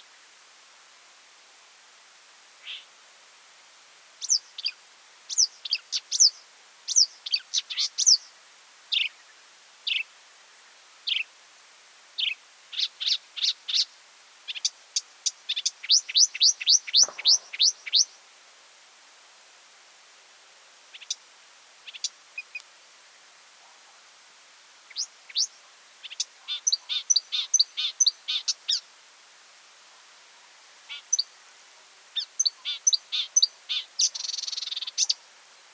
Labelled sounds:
Marsh Warbler (Acrocephalus palustris)
- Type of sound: song